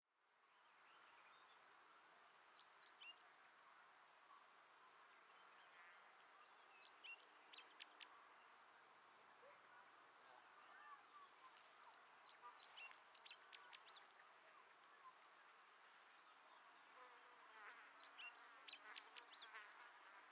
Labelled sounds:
Rock Bunting (Emberiza cia)
- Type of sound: song
- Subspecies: par
- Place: Zaamin Ultra (near Myk), Zaamin District, Jizzakh Region, Uzbekistan
- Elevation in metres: 2200
- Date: 2021-06-17 09:00